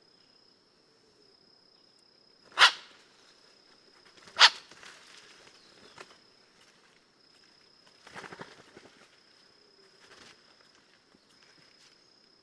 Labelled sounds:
Western Parotia (Parotia sefilata)
- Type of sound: call